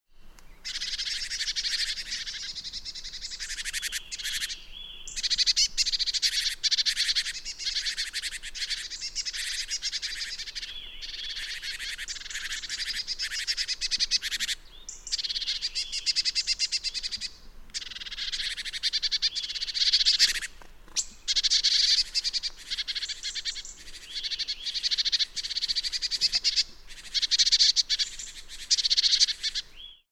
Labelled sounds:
Great Tit (Parus major)
- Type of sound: alarm call
- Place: Wallonie, Belgium
- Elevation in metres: 200
- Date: 2021-03-22 00:00
- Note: Alarm calls near a Pygmy Owl. Exact location not disclosed